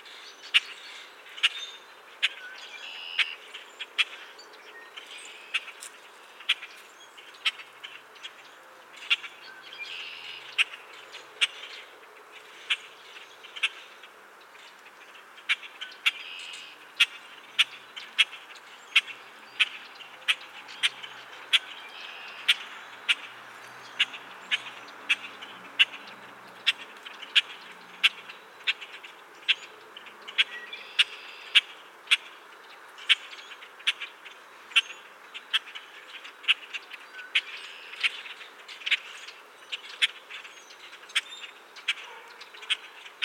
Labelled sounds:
Common Grackle (Quiscalus quiscula)
- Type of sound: call